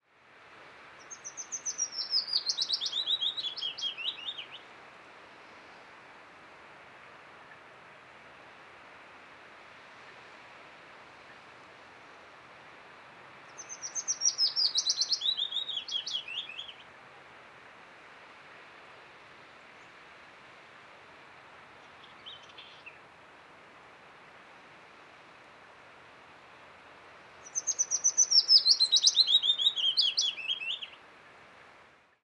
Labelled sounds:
Willow Warbler (Phylloscopus trochilus)
- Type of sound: song
- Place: Lyngøy, Øygarden, Vestland, Norway
- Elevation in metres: 10
- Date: 2023-05-31 10:57